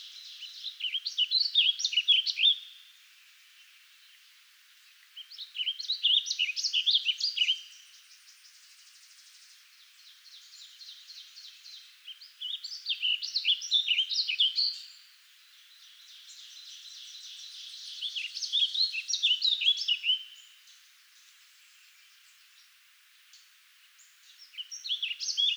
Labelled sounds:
Warbling Vireo (Vireo gilvus)
- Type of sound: song